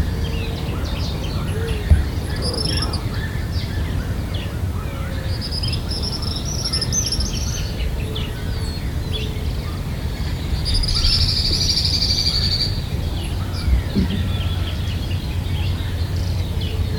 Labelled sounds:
Tropical Kingbird (Tyrannus melancholicus)
- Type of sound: song